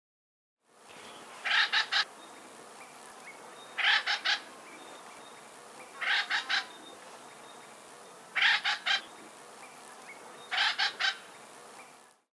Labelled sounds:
Acorn Woodpecker (Melanerpes formicivorus)
- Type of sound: call
- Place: Pine Creek Rd off Sunrise Hwy, Cleveland National Forest. San Diego Co, California, United States
- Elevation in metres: 1600
- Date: 2012-03-15 12:18